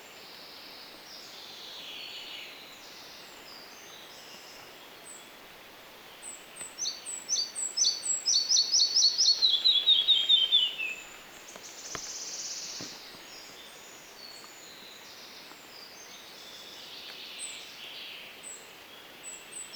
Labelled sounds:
Red-breasted Flycatcher (Ficedula parva)